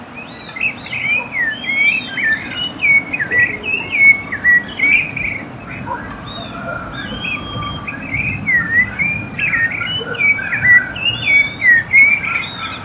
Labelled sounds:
Pale-breasted Thrush (Turdus leucomelas)
- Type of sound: song
- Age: adult
- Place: Reserva do Setor Sítio de Recreio Caraíbas-Goiânia, Goiás, Brazil
- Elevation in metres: 750
- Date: 2021-08-14 6:09